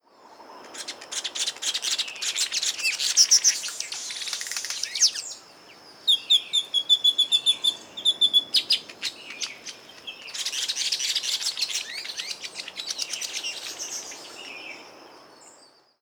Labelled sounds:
Village Weaver (Ploceus cucullatus)
- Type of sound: song
- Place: Forêt Domaniale de Saint-Paul, Saint-Paul, Reunion Island, France
- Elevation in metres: 10
- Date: 2017-09-25 07:35